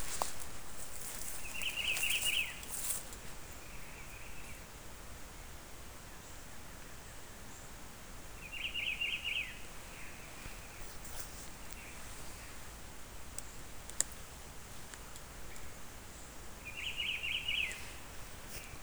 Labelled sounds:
Rufous-browed Peppershrike (Cyclarhis gujanensis)
- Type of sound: song
- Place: Bocaina de Minas, Minas Gerais, Brazil
- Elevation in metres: 1100
- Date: 2023-07-06 07:00